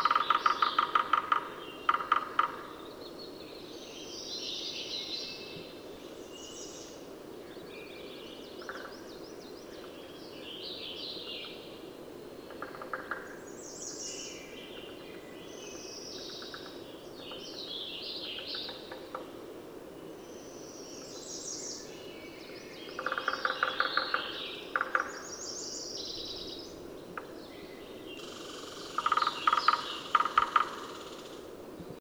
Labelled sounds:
Red-naped Sapsucker (Sphyrapicus nuchalis)
- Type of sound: drumming